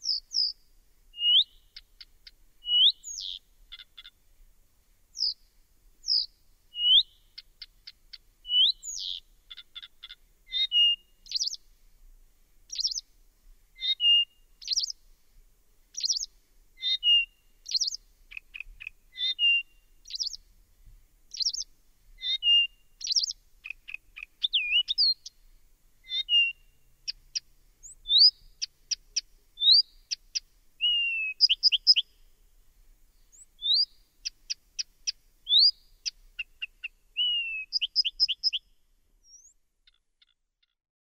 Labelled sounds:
Blyth's Reed Warbler (Acrocephalus dumetorum)
- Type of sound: song